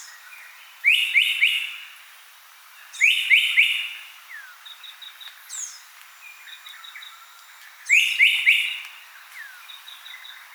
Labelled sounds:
Dusky Long-tailed Cuckoo (Cercococcyx mechowi)
- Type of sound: song